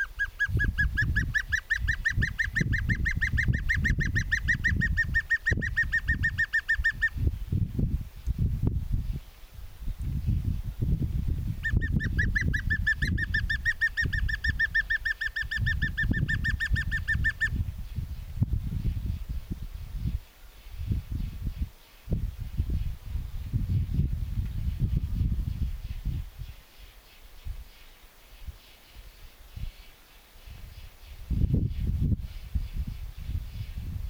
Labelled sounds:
Pale Chanting Goshawk (Melierax canorus)
- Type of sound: call
- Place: Luckhof - Fauresmith gravel rd, Luckhof, Free State, South Africa
- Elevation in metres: 1300
- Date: 2019-01-18 08:30